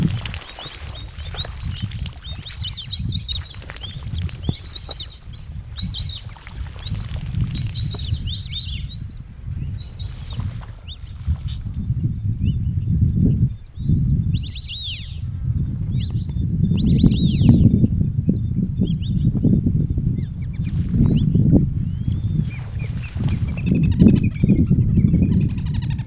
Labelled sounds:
White-faced Whistling Duck (Dendrocygna viduata)
- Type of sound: call
- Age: adult
- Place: Meriba Quarry, Jagersfontein rd, Bloemfontein, South Africa
- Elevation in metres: 1300
- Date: 2023-12-03 10:00